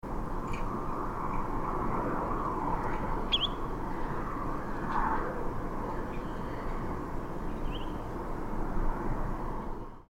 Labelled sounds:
Spotted Redshank (Tringa erythropus)
- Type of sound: nocturnal flight call
- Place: Pihlajamäki, Helsinki, Uusimaa, Finland
- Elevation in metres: 40
- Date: 2022-05-10 00:21